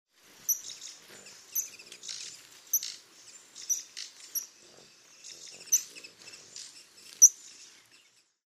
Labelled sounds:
Bronzy Inca (Coeligena coeligena)
- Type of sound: call
- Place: Piedra del Amor, Huila, Colombia
- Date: 2021-11-15 08:00